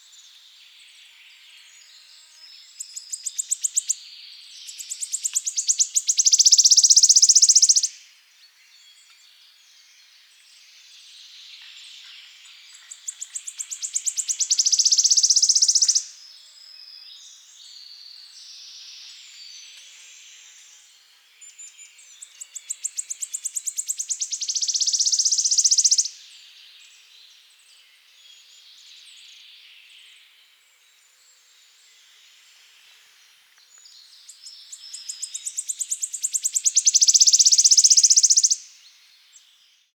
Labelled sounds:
Wood Warbler (Phylloscopus sibilatrix)
- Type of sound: song